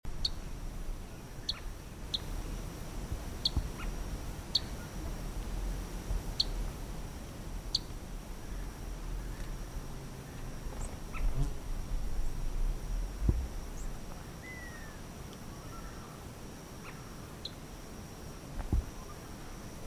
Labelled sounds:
Rufous-collared Sparrow (Zonotrichia capensis)
- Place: PNN Chiribiquete, cuñaré, Colombia
- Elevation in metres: 350
- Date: 2000-01-11